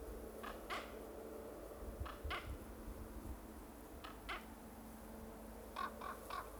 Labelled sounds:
Northern Raven (Corvus corax)
- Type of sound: flight call
- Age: adult
- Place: Setter, Shetland Islands, Scotland, United Kingdom
- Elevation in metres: 110
- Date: 2024-02-08 11:00
- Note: Calls from bird on breeding territory